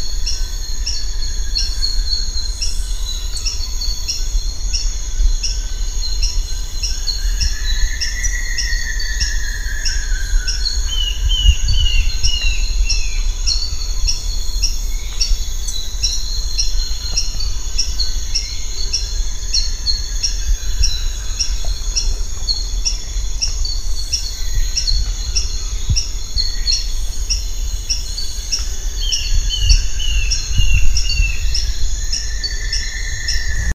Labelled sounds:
Dusky-capped Woodcreeper (Lepidocolaptes fuscicapillus)
- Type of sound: song